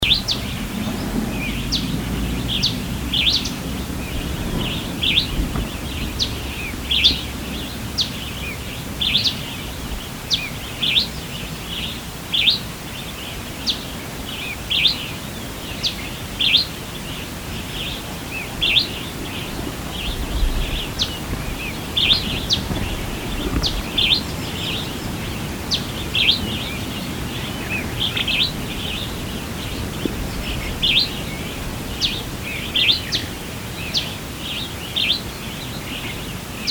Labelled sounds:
Chilean Elaenia (Elaenia chilensis)
- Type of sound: dawn song
- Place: Chuquisaca: Virquipampa Campamento, 14.2 km SE Padilla, 2770 m, Bolivia
- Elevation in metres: 2630
- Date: 2023-01-17 05:32